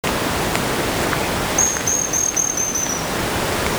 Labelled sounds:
Tawny Piculet (Picumnus fulvescens)
- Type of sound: song
- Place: Areia, Paraíba, Brazil
- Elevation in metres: 550
- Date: 2016-11-03 09:34
- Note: A pair present and singing occasionally during several minutes along the edge of drought-ridden "Mata do Pau Ferro" forest